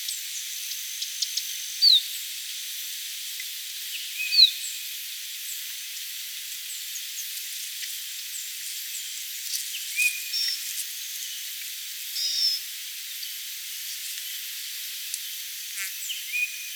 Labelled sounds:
Waller's Starling (Onychognathus walleri)
- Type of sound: song